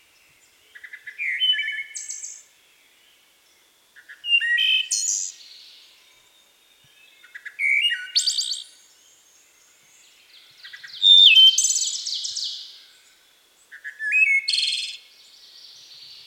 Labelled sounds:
Wood Thrush (Hylocichla mustelina)
- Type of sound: song